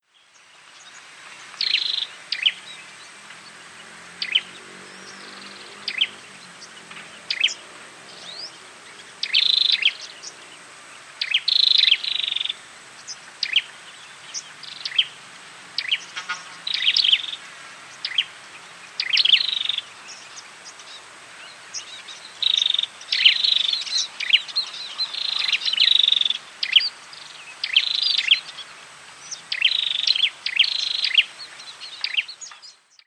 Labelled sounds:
Ashy Tailorbird (Orthotomus ruficeps)
- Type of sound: song
- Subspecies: cineraceus
- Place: Baitussalam, Kabupaten Aceh Besar, Aceh, Indonesia
- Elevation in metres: 0
- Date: 2019-10-22 17:30